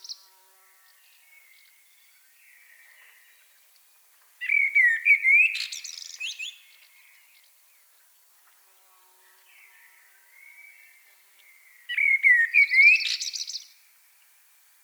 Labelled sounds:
Common Blackbird (Turdus merula)
- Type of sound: song